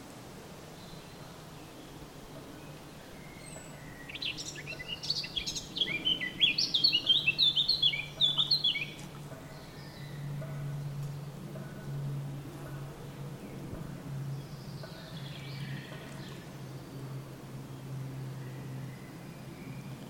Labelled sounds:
Eurasian Blackcap (Sylvia atricapilla)